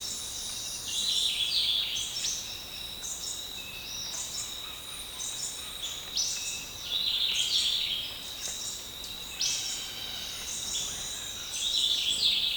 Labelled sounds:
Rufous-naped Greenlet (Pachysylvia semibrunnea)
- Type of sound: song
- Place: Parque Regional Barbas-Bremen, Filandia, Quindio. Sector Bremen-La Popa, Colombia
- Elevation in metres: 1800
- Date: 2007-11-07 06:00
- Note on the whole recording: REF: OHM004A 0950. Continuación de XC129757. Coro del amanecer. Interior de bosque maduro- 20 m del Mic. Vocalización natural. Trocha Bremen-Buenos Aires. Clima despejado